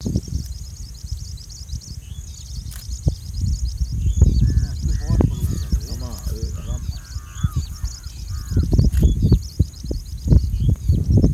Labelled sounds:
Oriental Skylark (Alauda gulgula)
- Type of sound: flight call, song
- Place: Thaiyur, Kanchipuram, Tamil Nadu, India
- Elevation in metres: 10
- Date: 2018-11-04 08:30